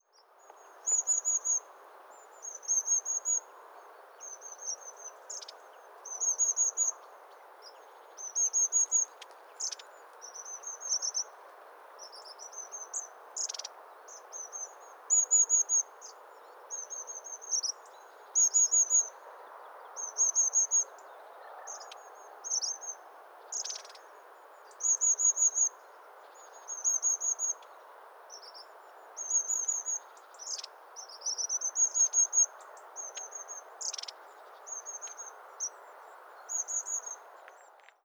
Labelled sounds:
Long-tailed Tit (Aegithalos caudatus)
- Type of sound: call
- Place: Ludwigsburg (near Eberdingen), Stuttgart, Baden-Württemberg, Germany
- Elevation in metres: 380
- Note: Field hedge. Exact date unknown, october. HPF 400 Hz 48 dB